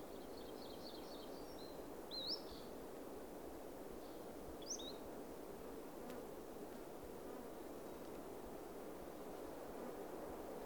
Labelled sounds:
Pacific-slope Flycatcher (Empidonax difficilis)
- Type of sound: song